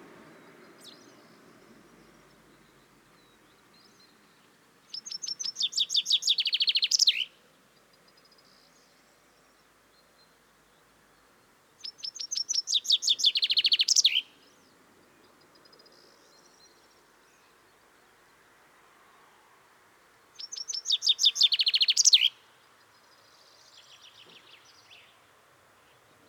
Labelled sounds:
Common Chaffinch (Fringilla coelebs)
- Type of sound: song